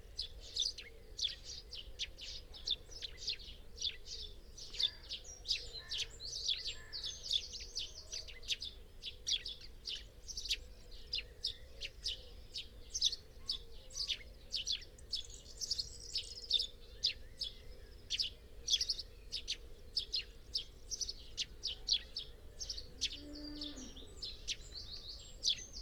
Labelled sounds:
Eurasian Tree Sparrow (Passer montanus)
- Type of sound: call